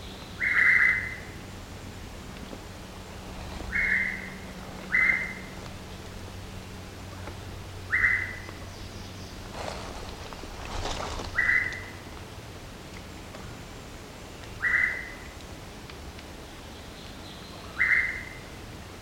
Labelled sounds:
Schwartz's Antthrush (Chamaeza turdina)
- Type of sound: call